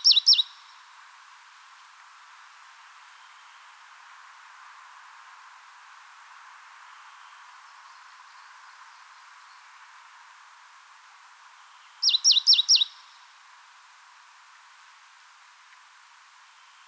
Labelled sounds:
Dusky Warbler (Phylloscopus fuscatus)
- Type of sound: song